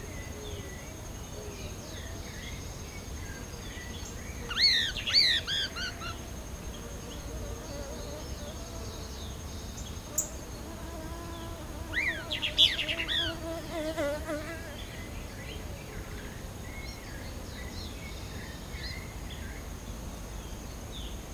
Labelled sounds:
Large Elaenia (Elaenia spectabilis)